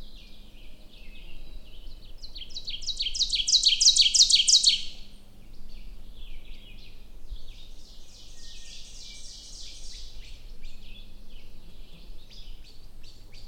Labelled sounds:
Ovenbird (Seiurus aurocapilla)
- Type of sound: song